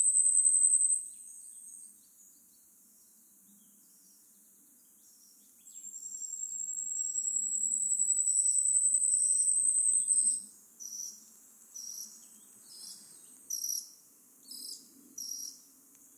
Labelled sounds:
Asian Stubtail (Urosphena squameiceps)
- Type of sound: song